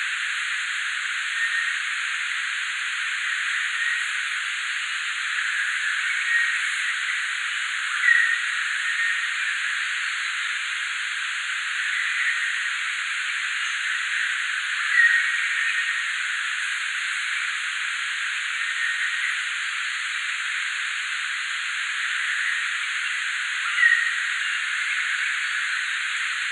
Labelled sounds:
Green-headed Oriole (Oriolus chlorocephalus)
- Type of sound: call